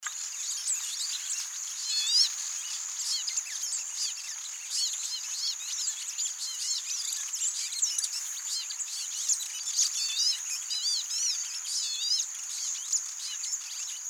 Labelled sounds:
Nile Valley Sunbird (Hedydipna metallica)
- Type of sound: call, song
- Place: Jazan, Saudi Arabia
- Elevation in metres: 170
- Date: 2014-01-22 17:00
- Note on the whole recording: 4 males fighting